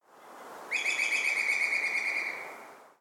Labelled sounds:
Iberian Green Woodpecker (Picus sharpei)
- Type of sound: song
- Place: Castillon-de-Larboust, Haute-Garonne, Occitanie, France
- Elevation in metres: 1300
- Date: 2020-03-28 08:50